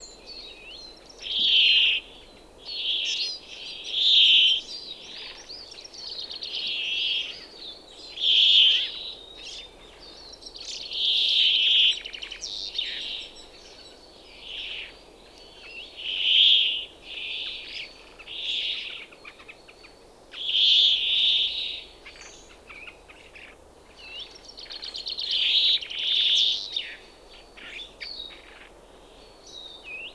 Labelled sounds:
Brambling (Fringilla montifringilla)
- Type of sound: song
- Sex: male
- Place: Kielder Forest, Northumberland, England, United Kingdom
- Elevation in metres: 200
- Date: 2003-04-05 11:00
- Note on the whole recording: several males in large flock on migration